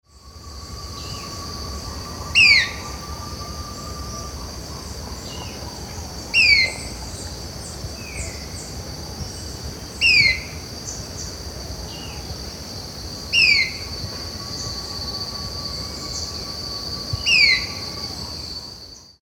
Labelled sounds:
Olive-backed Woodcreeper (Xiphorhynchus triangularis)
- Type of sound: call
- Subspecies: triangularis
- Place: Morona-Santiago: e-slope Cord. de Cutucú: Uuntsuants, Ecuador
- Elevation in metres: 1000
- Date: 2002-01-28 09:30